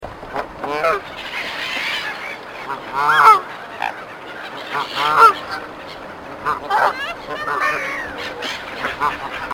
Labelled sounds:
Canada Goose (Branta canadensis)
- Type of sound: call
- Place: South Bucks District (near Windsor), Windsor and Maidenhead, England, United Kingdom
- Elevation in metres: 20
- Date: 2018-01-07 14:30
- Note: Several birds calling from the river